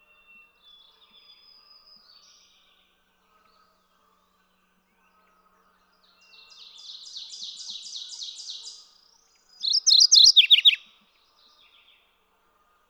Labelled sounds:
Mourning Warbler (Geothlypis philadelphia)
- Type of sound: song